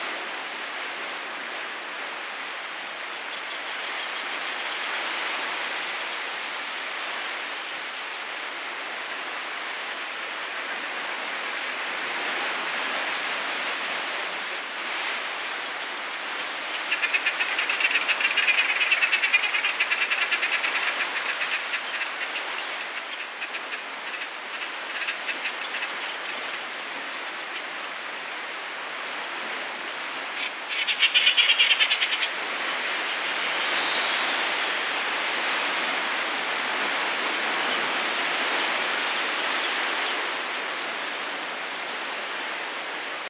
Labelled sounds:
Inca Tern (Larosterna inca)
- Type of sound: call